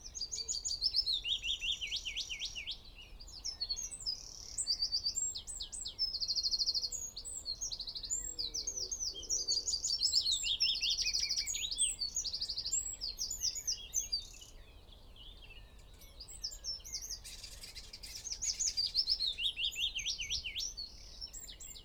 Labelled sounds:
Willow Warbler (Phylloscopus trochilus)
- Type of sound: song